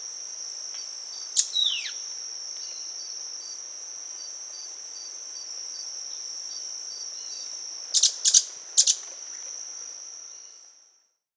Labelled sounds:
Spot-winged Antbird (Myrmelastes leucostigma)
- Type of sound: call
- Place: Reserva Natural La Isla Escondida, Orito, Putumayo, Colombia
- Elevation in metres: 850
- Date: 2018-12-27 17:30